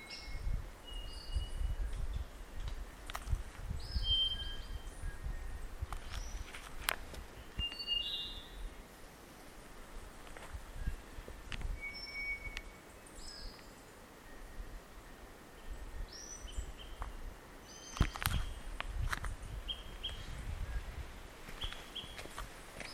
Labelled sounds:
Black-faced Solitaire (Myadestes melanops)
- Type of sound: song